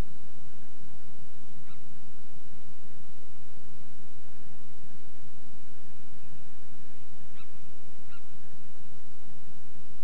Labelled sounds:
Sandwich Tern (Thalasseus sandvicensis)